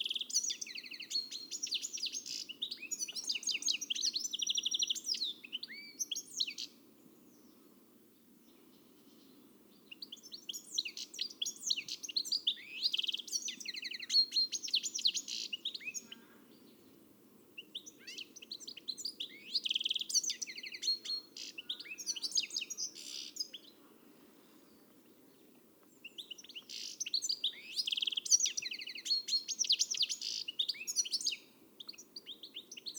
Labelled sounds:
European Goldfinch (Carduelis carduelis)
- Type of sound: song